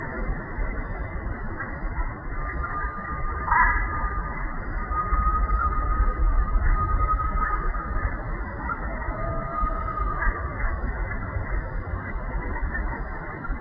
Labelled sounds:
Great Tinamou (Tinamus major)
- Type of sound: song
- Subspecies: peruvianus
- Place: Vereda el Sinaí-Cuenca Baja Río Fragua-Piamonte, Cauca, Colombia
- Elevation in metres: 246
- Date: 2020-01-25 05:31
- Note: Bosque inundable, grabado desde un potrero